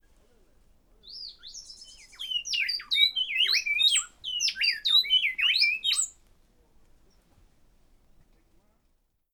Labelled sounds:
Inca Wren (Pheugopedius eisenmanni)
- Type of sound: call
- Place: Machupicchu, Urubamba, Cuzco, Peru
- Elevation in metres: 2400
- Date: 2017-10-21 08:00